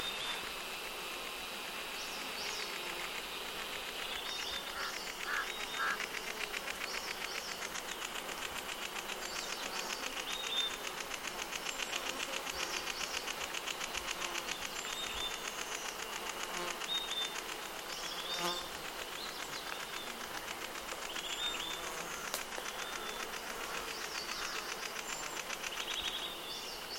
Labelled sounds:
Brown Bush Warbler (Locustella luteoventris)
- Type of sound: song
- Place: Foping Nature Reserve, Qinling Mountains, Shaanxi, China
- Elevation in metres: 1600
- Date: 2015-05-27 10:00